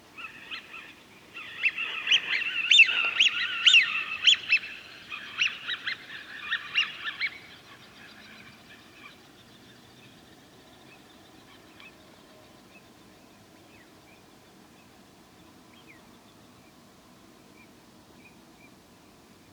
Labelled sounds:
Eurasian Wigeon (Mareca penelope)
- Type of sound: call, nocturnal flight call, short calls
- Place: Radonvilliers, Aube, Grand Est, France
- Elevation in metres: 140
- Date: 2022-01-01 00:00